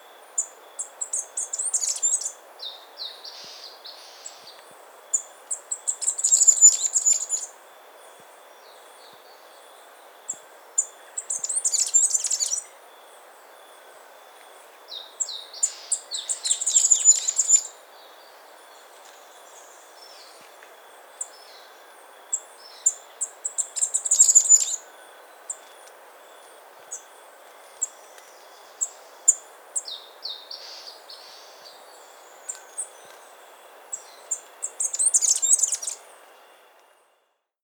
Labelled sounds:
Masked Flowerpiercer (Diglossa cyanea)